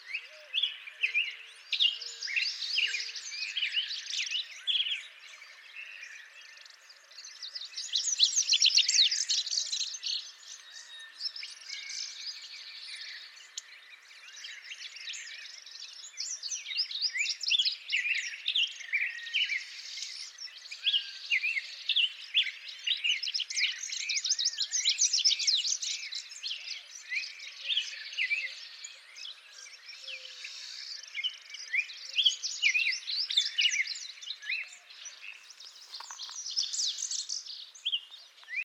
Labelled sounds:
Lazuli Bunting (Passerina amoena)